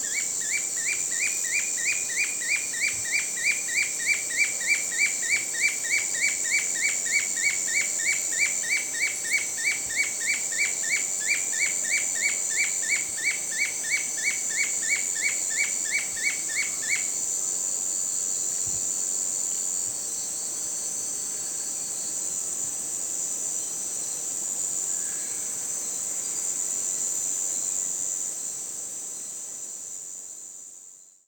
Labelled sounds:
Spotted Puffbird (Bucco tamatia)
- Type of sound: song